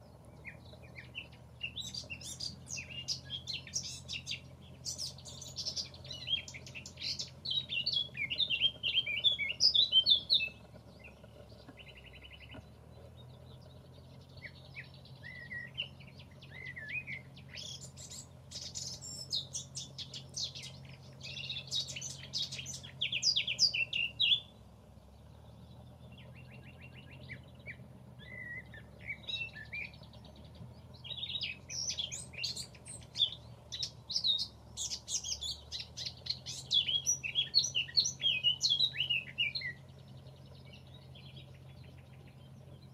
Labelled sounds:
Eurasian Blackcap (Sylvia atricapilla)